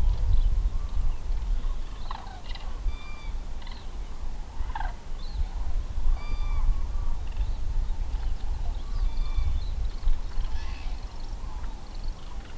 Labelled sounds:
Common Crane (Grus grus)